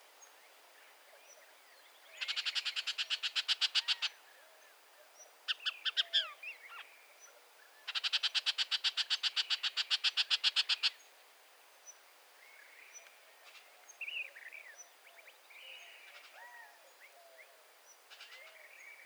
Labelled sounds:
Bullock's Oriole (Icterus bullockii)